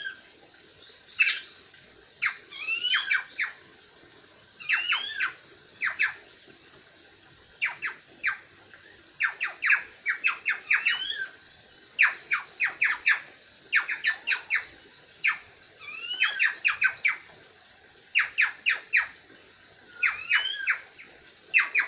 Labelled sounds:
Black-chested Jay (Cyanocorax affinis)